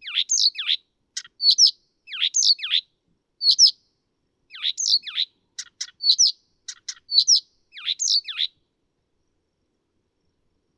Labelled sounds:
Blyth's Reed Warbler (Acrocephalus dumetorum)
- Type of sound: song